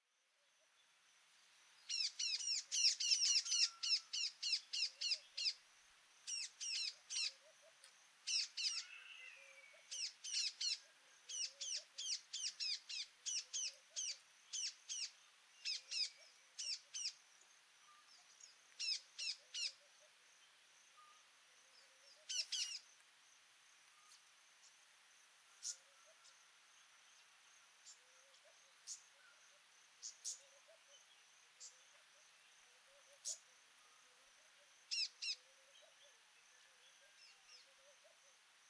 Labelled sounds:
Singing Cisticola (Cisticola cantans)
- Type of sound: alarm call
- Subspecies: swanzii
- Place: Campement Kangaba, Koulikoro, Mali
- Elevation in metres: 400
- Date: 2016-01-10 09:00
- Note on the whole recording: Presumed pair calling (warning?)